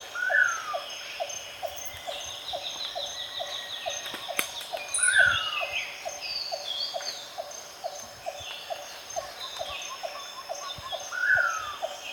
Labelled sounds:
Blue-headed Pitta (Hydrornis baudii)
- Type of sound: song
- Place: Danum Valley Field Centre, Danum Valley, Sabah, Borneo, Malaysia
- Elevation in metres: 600
- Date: 2009-07-18 08:10